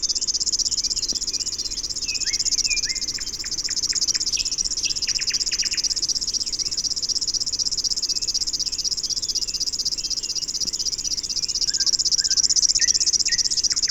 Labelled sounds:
River Warbler (Locustella fluviatilis)
- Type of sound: song